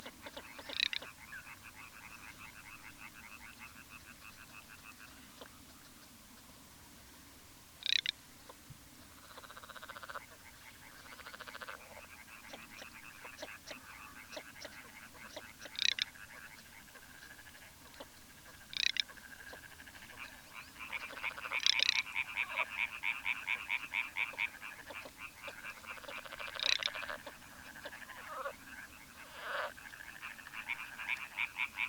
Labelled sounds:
Garganey (Spatula querquedula)
- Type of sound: song
- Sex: female, male
- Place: Le Plessis-Lastelle, Manche, Normandie, France
- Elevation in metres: 0
- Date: 2018-04-26 22:56